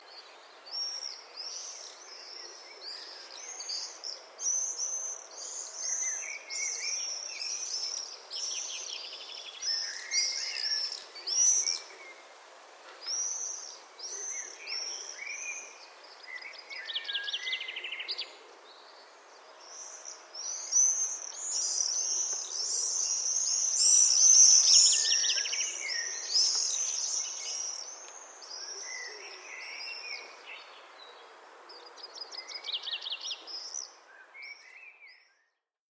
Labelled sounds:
Common Swift (Apus apus)
- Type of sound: flight call
- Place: Bern, Bern, Bern, Switzerland
- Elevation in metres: 550
- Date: 2017-07-03 21:00